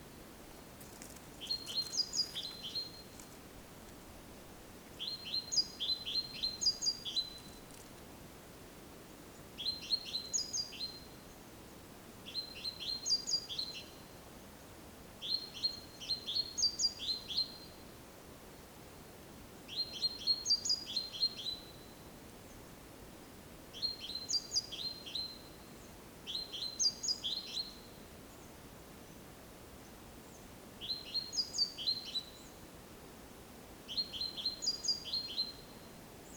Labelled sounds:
Great Tit (Parus major)
- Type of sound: song